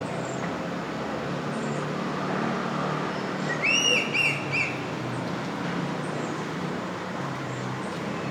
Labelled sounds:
Crested Serpent Eagle (Spilornis cheela)
- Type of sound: call
- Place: Ratnapura, Ratnapura, Sabaragamuwa Province, Sri Lanka
- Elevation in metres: 50
- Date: 2021-05-09 11:00